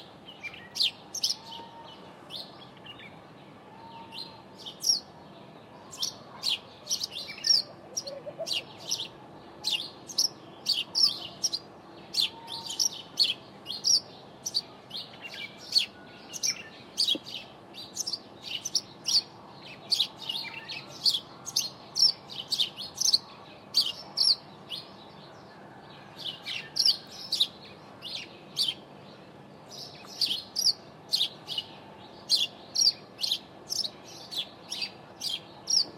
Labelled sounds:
House Sparrow (Passer domesticus)
- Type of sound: song